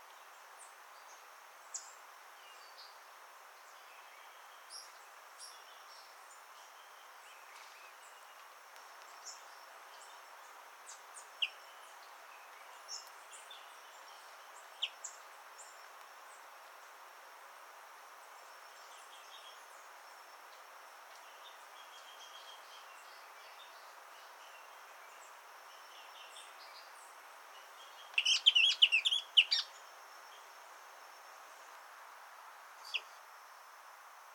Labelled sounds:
Black-and-white Becard (Pachyramphus albogriseus)